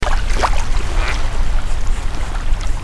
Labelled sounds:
Caspian Tern (Hydroprogne caspia)
- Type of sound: call
- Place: Antsiranana Urban, Antsiranana Province, Madagascar
- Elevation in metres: 0
- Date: 2021-02-22 10:48
- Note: Last raspy call at the end of a series of calls. Unfortunately missed the rest of the series